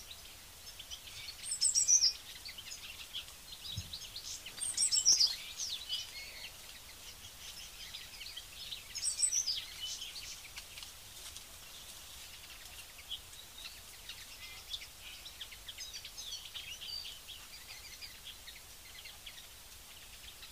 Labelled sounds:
Common Linnet (Linaria cannabina)